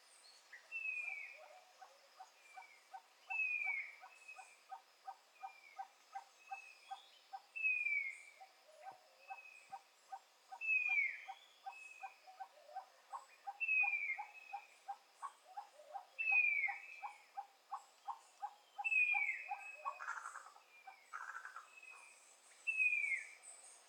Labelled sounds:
Slaty-capped Shrike-Vireo (Vireolanius leucotis)
- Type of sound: song